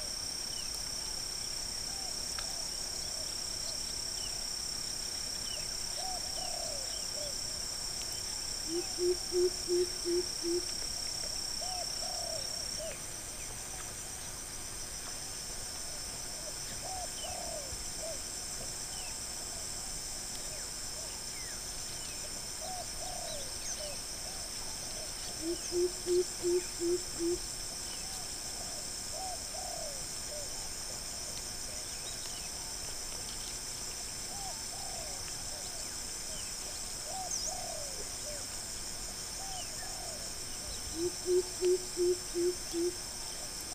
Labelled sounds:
Greater Coucal (Centropus sinensis)
- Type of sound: song